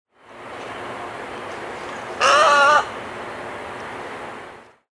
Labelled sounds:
Snowy Egret (Egretta thula)
- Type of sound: call
- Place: Salton Sea rock wall, Calipatria, Imperial Co, California, United States
- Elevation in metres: -70
- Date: 2015-04-28 08:45